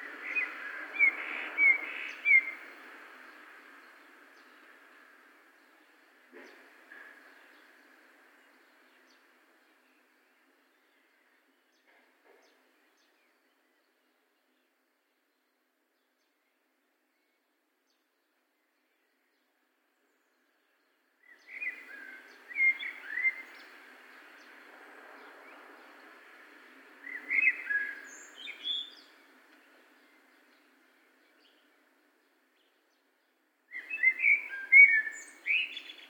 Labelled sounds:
Common Blackbird (Turdus merula)
- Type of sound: song